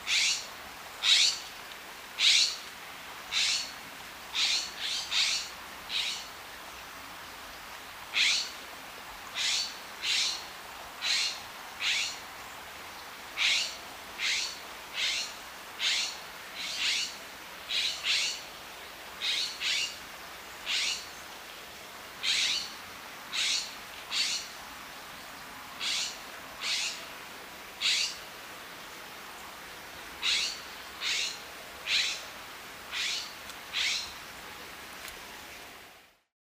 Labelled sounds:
California Scrub Jay (Aphelocoma californica)
- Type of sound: call